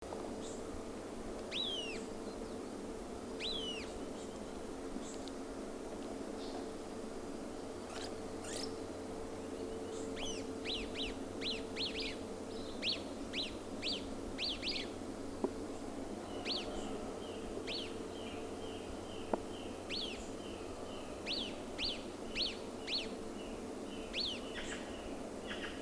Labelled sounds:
Long-tailed Tyrant (Colonia colonus)
- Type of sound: call, song
- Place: Monte Alegre, Telêmaco Borba, Paraná, Brazil
- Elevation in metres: 850
- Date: 2013-07-10 06:30
- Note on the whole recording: FCF0890 - Fonoteca Casa da Floresta